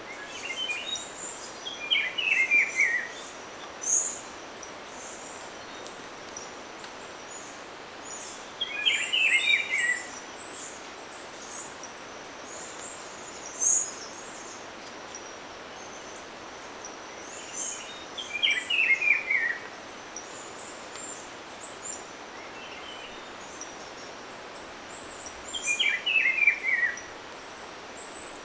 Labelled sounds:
Black-billed Peppershrike (Cyclarhis nigrirostris)
- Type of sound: song